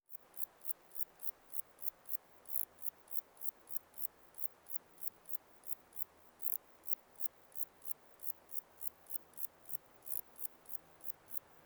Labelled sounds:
Metrioptera saussuriana
- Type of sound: calling song
- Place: L'Hospitalet-près-l'Andorre, Ariege, Occitanie, France
- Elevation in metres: 2100
- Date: 2023-08-23 10:30
- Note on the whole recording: High-pass filtered. f3 + so02 stereo (em258) + 2x vxlr pro